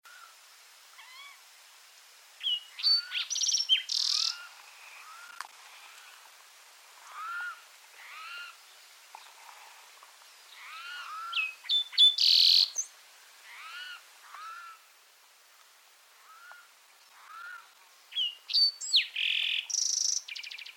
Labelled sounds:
Green-tailed Towhee (Pipilo chlorurus)
- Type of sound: song
- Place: Hunter Mountain, Death Valley National Park, Inyo County, United States
- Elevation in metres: 2300
- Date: 1995-05-12